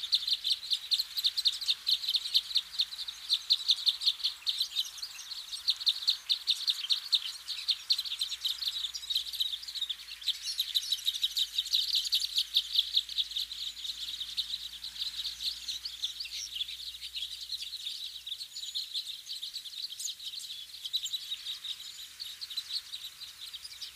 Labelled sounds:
Red Crossbill (Loxia curvirostra)